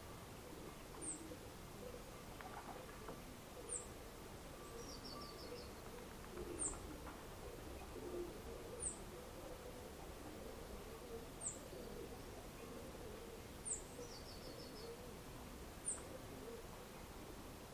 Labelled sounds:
Rock Bunting (Emberiza cia)
- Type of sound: call